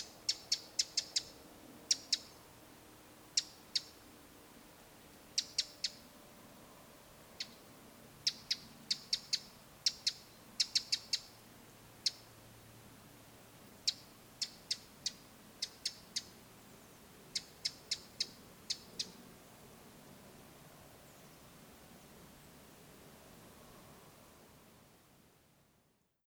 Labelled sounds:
Eurasian Wren (Troglodytes troglodytes)
- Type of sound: alarm call